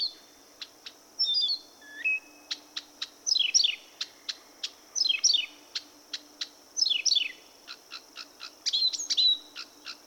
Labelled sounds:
Blyth's Reed Warbler (Acrocephalus dumetorum)